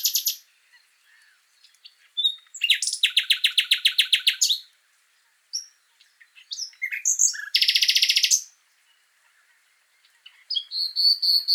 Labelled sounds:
Common Nightingale (Luscinia megarhynchos)
- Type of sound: song